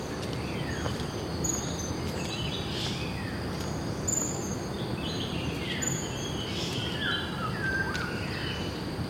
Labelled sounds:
Blue-eared Kingfisher (Alcedo meninting)
- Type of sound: call, flight call
- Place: Bogor Botanical Gardens, Bogor, West Java, Indonesia
- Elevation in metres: 280
- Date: 2015-03-11 07:00